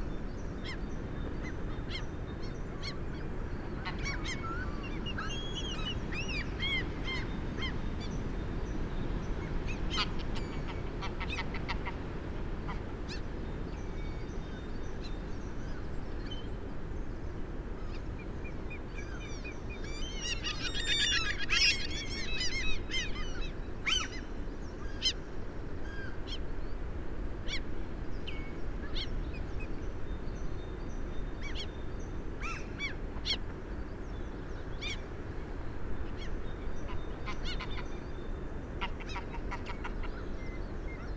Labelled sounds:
Greylag Goose (Anser anser)
- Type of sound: call